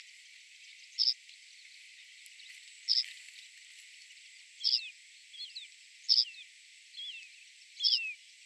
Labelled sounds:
Malindi Pipit (Anthus melindae)
- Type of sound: call
- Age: adult
- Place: Gede (near Arabuko), Malindi, Kilifi County, Kenya
- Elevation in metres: 50
- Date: 2022-04-21 11:30
- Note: 5 calls of an adult bird on the ground, seen well from close distance, photos available